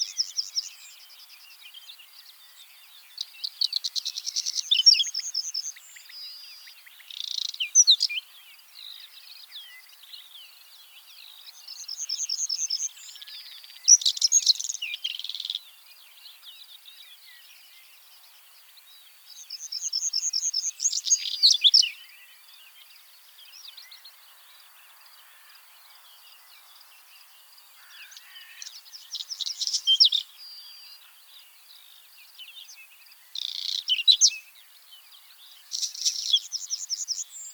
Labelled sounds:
Whinchat (Saxicola rubetra)
- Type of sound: dawn song, imitation, song, mimicry/imitation
- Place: Raistinger Wiesen, Weilheim-Schongau, Upper Bavaria, Bavaria, Germany
- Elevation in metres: 550
- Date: 2022-06-05 06:42